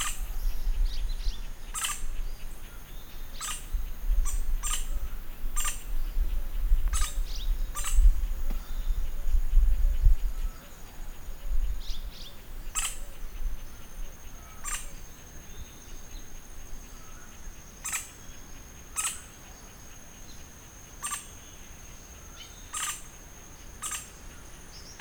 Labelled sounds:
Crimson-crested Woodpecker (Campephilus melanoleucos)
- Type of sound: song